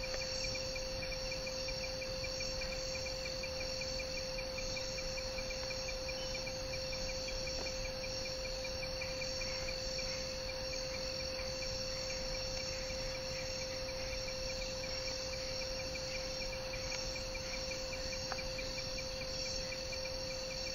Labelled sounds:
Osteocephalus oophagus